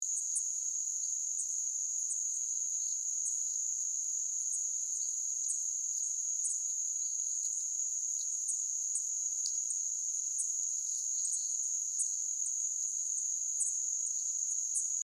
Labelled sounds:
Cuban Grassquit (Phonipara canora)
- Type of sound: call
- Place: Viñales, Pinar del Río, Cuba
- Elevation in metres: 120
- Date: 2014-12-20 16:35
- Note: Location approximate, but recorded in short grass field by side of road past Magote La Esmeralda. Palm Warblers can be heard in the background, the same birds as in XC212778 . Small group of foraging Palm Warblers, Cuban Grassquits and Yellow-faced Grassquits, with Cuban Grassquits calling from within group. Insect noise can also be heard. Recording filtered to remove very high and low frequency background noise (primarily road noise)